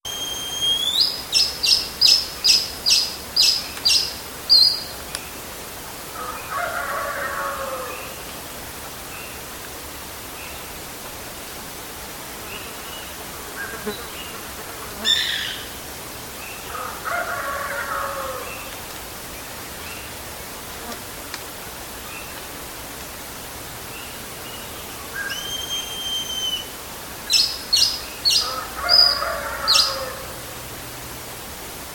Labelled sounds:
Rusty-margined Flycatcher (Myiozetetes cayanensis)
- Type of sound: song
- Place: Rosário Oeste, Mato Grosso, Brazil
- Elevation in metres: 200
- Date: 2013-08-05 07:00